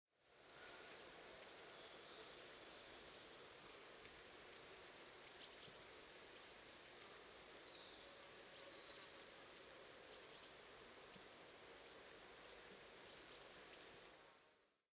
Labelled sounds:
Black Redstart (Phoenicurus ochruros)
- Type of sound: call
- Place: Sournia, Pyrénées-Orientales, Occitanie, France
- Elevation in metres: 550
- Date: 2023-11-04 13:30